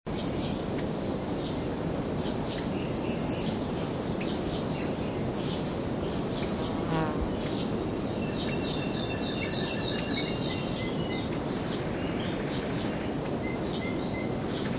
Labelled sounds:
Common Bush Tanager (Chlorospingus flavopectus)
- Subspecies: flavopectus
- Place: PNN Picachos, río Pato cuenca alta, Colombia
- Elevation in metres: 1300
- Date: 1997-11-01